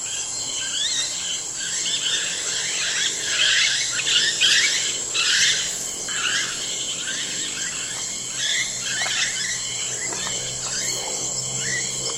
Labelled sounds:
Ornate Lorikeet (Saudareos ornatus)
- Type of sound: flight call
- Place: Bogani Nani Wartabone National Park, Sulawesi, Indonesia
- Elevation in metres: 360
- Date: 2014-09-15 15:30